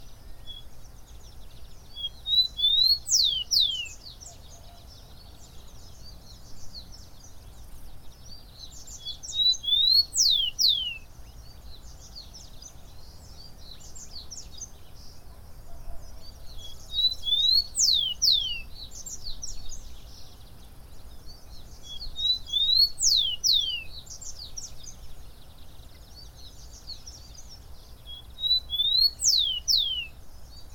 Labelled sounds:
Rufous-collared Sparrow (Zonotrichia capensis)
- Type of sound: song
- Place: Botucatu, São Paulo, Brazil
- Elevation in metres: 850
- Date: 2018-06-26 08:00